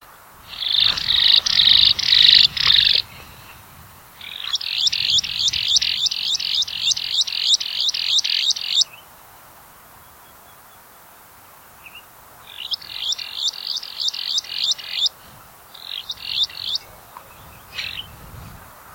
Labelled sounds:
Broad-billed Sandpiper (Calidris falcinellus)
- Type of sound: song
- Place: Iisakkiaapa, Sodankylä, Lapland, Finland
- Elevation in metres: 200
- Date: 2012-06-03 07:00